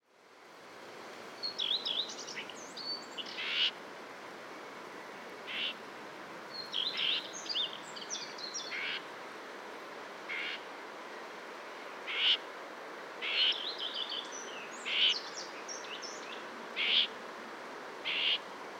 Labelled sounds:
Common Whitethroat (Curruca communis)
- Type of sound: call
- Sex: male
- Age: adult
- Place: Jakobsberg, Järfälla Municipality, Stockholm County, Sweden
- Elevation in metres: 30
- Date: 2022-05-14 09:30